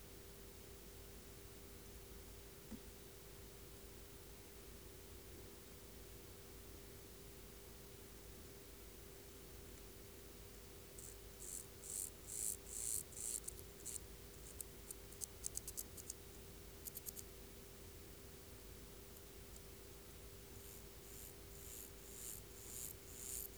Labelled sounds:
Mottled Grasshopper (Myrmeleotettix maculatus)